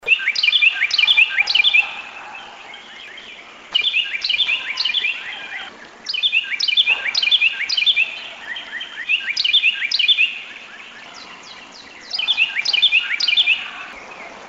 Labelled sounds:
Carolina Wren (Thryothorus ludovicianus)
- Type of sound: song
- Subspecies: ludovicianus
- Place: United States Knoxville, Tennessee, United States
- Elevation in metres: 125
- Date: 2009-04-19